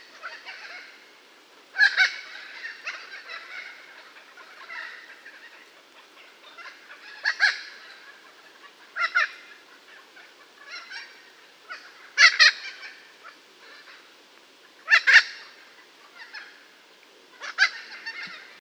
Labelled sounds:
Thick-billed Parrot (Rhynchopsitta pachyrhyncha)
- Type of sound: call